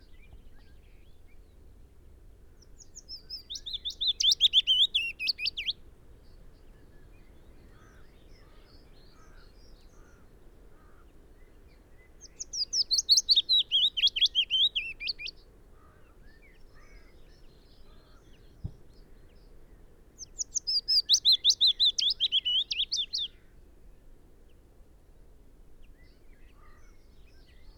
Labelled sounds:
Willow Warbler (Phylloscopus trochilus)
- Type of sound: song
- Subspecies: trochilus
- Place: Ryedale District (near Helperthorpe), North Yorkshire, England, United Kingdom
- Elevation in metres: 80
- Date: 2020-04-18 06:19